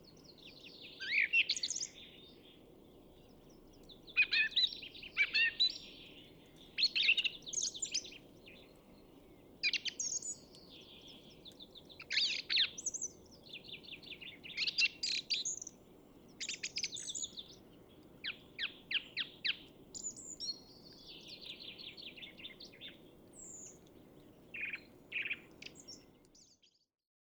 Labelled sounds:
Song Thrush (Turdus philomelos)
- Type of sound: song